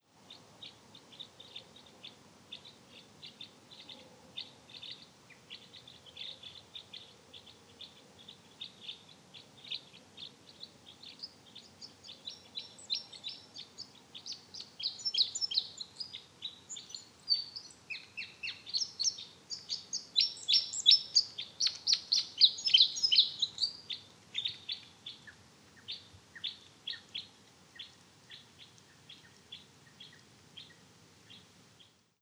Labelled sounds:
Red Crossbill (Loxia curvirostra)
- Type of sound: flight call, song
- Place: Åsmyran, Umeå, Västerbottens län, Sweden
- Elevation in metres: 50
- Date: 2022-01-07 13:00